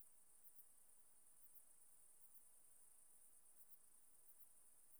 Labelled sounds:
Platycleis intermedia
- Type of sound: calling song
- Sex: male
- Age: adult
- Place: Andalusia, Granada, Mairena, Apartamentos El Cabo, Spain
- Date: 2022-07-07 22:20